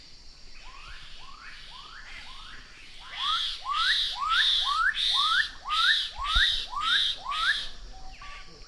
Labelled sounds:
Black-capped Donacobius (Donacobius atricapilla)
- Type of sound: song
- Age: adult
- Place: Sani Lodge, Sucumbíos, Ecuador
- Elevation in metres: 240
- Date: 2022-07-25 10:30